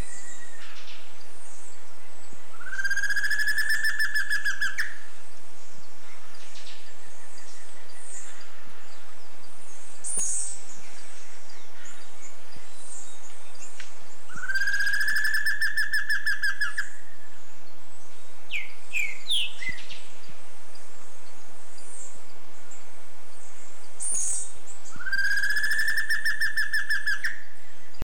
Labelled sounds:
Giant Antshrike (Batara cinerea)
- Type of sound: song